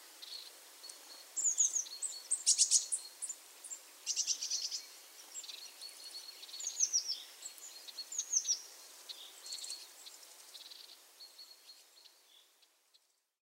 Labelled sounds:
Eurasian Blue Tit (Cyanistes caeruleus)